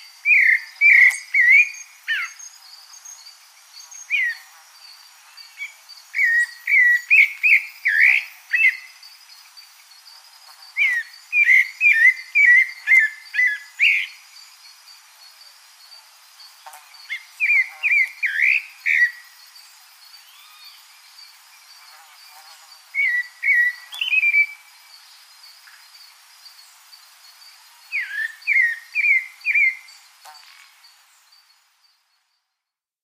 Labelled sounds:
Pale-breasted Thrush (Turdus leucomelas)
- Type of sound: song